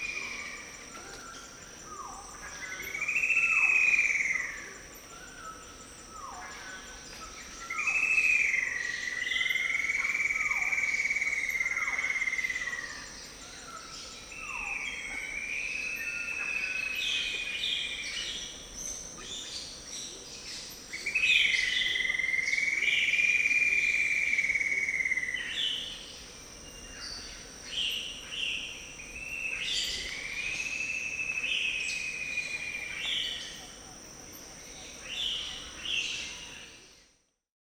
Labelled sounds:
Yellow-billed Kingfisher (Syma torotoro)
- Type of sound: song